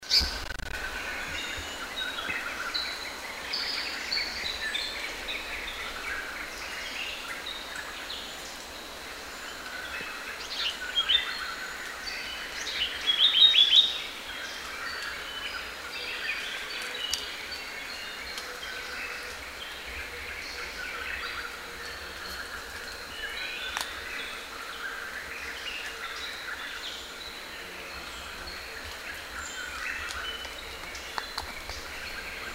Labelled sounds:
Rufous-vented Paradise Flycatcher (Terpsiphone rufocinerea)
- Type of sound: call, song
- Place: Lac Ossa Wildlife Reserve, Cameroon
- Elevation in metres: 10
- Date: 2012-03-25
- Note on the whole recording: moving through mid canopy in edge habitat